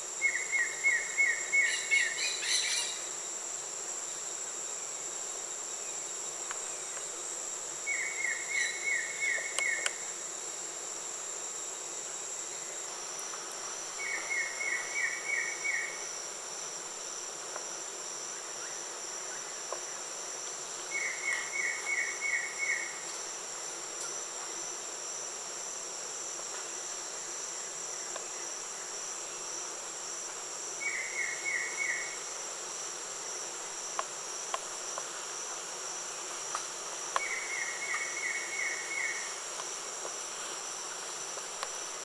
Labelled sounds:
Goeldi's Antbird (Percnostola goeldii)
- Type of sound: song